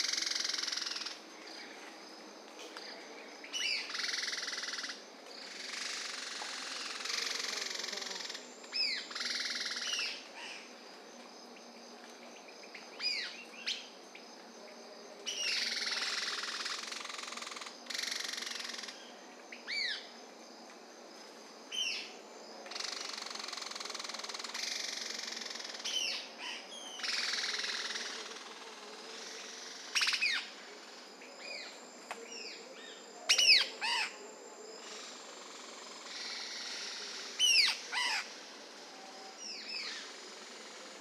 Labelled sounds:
East Amazonian Fire-eye (Pyriglena leuconota)